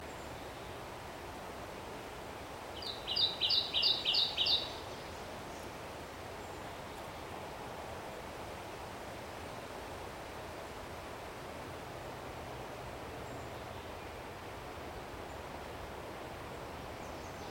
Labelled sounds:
Kentucky Warbler (Geothlypis formosa)
- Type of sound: song
- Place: Sudbury, Middlesex, Massachusetts, United States
- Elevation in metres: 130
- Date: 2013-06-04 10:00
- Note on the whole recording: Rare, north of breeding range. KEWA found in disturbed, dense mid-successional growth with blow-down trees. Moving constantly, allowing only brief views, and perching between 5 and 20 ft, singing from each perch